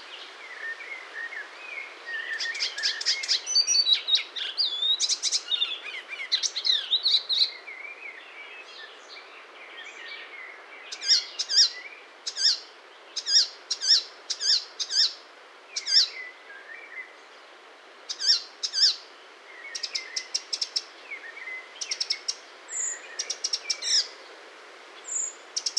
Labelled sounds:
Icterine Warbler (Hippolais icterina)